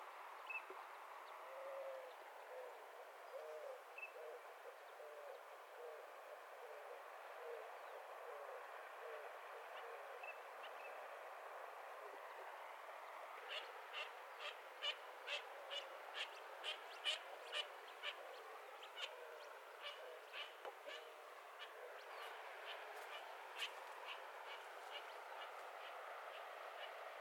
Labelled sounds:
Yellow-billed Teal (Anas flavirostris)
- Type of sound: call, flight call
- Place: José de la Quintana, Santa María, Córdoba, Argentina
- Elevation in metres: 550
- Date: 2023-07-28 17:30